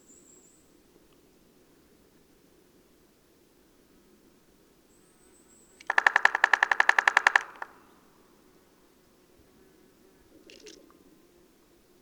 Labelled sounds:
Eurasian Three-toed Woodpecker (Picoides tridactylus)
- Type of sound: drumming